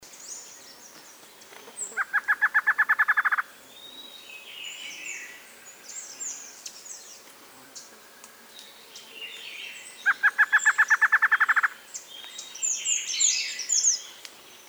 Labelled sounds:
Planalto Slaty Antshrike (Thamnophilus pelzelni)
- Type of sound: song
- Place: Lençois, Bahia. Road to Remanso, Brazil
- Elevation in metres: 480
- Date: 2001-11-20 05:44
- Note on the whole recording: humid forest - different individual from those recorded in XC321703 and XC80120